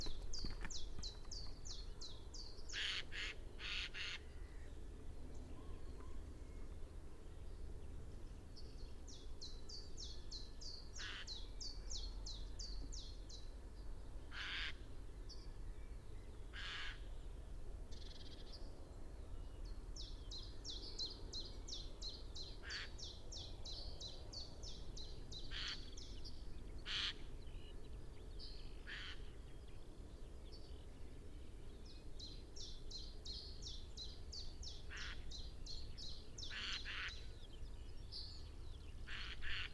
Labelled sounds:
Eurasian Jay (Garrulus glandarius)
- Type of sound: call
- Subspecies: glandarius
- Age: adult
- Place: Ryedale District (near West Lutton), North Yorkshire, England, United Kingdom
- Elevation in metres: 100
- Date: 2022-04-11 08:40
- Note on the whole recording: Jay call ... not edited ... background noise ... bit of a rarity locally